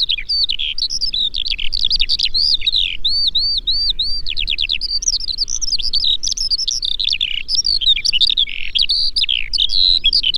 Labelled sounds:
Eurasian Skylark (Alauda arvensis)
- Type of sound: song